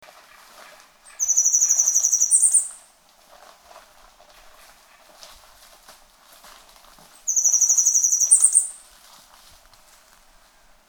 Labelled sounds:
Temminck's Seedeater (Sporophila falcirostris)
- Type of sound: song
- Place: São Miguel Arcanjo, São Paulo, Brazil
- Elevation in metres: 800
- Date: 2015-10-26 07:00
- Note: FCF01564 - Fonoteca Casa da Floresta